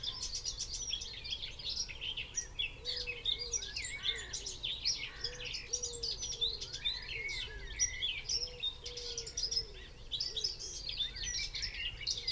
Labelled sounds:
Garden Warbler (Sylvia borin)
- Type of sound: song